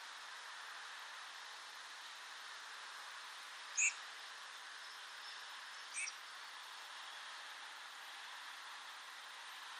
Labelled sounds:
Red-crested Pochard (Netta rufina)
- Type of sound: nocturnal flight call
- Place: Amsterdam, Government of Amsterdam, North Holland, Netherlands
- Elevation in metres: 0
- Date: 2022-06-09 00:30
- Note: Not sure it was a NFC because I observed the birds on the water during the day (a family). Maybe they were just swimming to breed